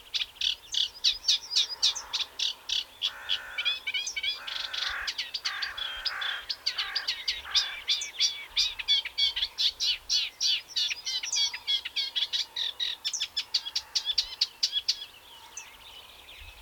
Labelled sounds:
Eurasian Reed Warbler (Acrocephalus scirpaceus)
- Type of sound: song